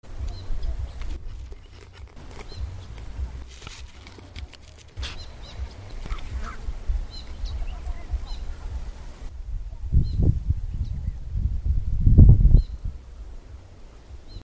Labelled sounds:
Grey-rumped Swallow (Pseudhirundo griseopyga)
- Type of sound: call
- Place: Inhaca island, Mozambique
- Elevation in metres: 5
- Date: 2010-08-07 13:10